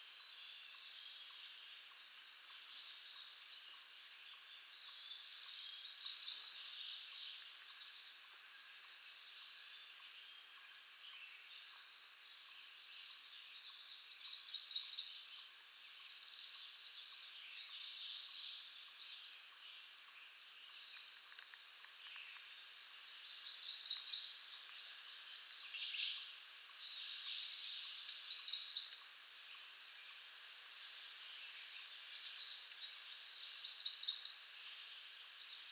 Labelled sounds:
American Redstart (Setophaga ruticilla)
- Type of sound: song